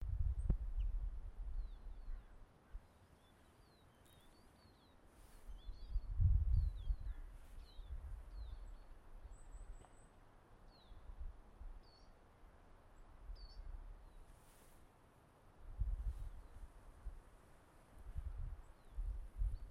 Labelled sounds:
Eurasian Siskin (Spinus spinus)
- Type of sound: flight call
- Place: Great Britain (near Aberbeeg), Blaenau Gwent, Wales, United Kingdom
- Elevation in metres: 320
- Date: 2020-10-22 10:50
- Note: Flock of 4 birds chattering as they flew over low to plantation nearby